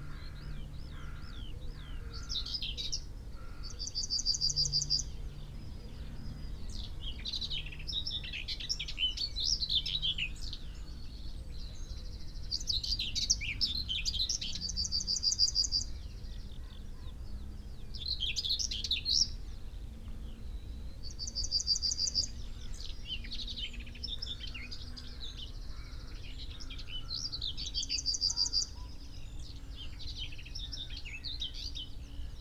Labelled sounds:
Common Whitethroat (Curruca communis)
- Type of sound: song